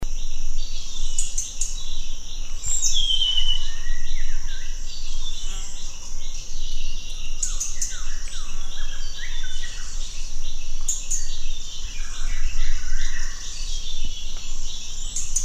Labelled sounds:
Blue-throated Blue Flycatcher (Cyornis rubeculoides)
- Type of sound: call, song
- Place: Digboi Oilfields, Assam, India
- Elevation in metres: 240
- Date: 2011-04-09 08:10